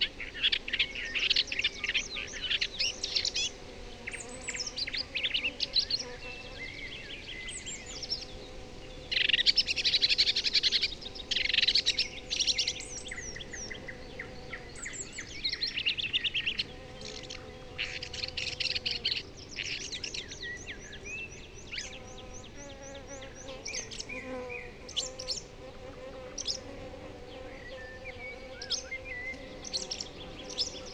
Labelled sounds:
Red-backed Shrike (Lanius collurio)
- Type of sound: song